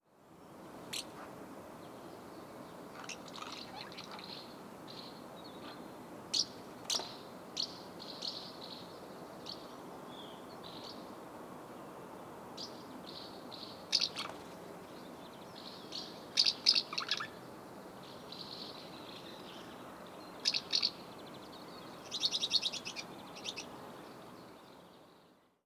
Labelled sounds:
Common House Martin (Delichon urbicum)
- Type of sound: call
- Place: Villablino, León, Castilla y León, Spain
- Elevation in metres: 1000
- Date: 2023-04-07 08:00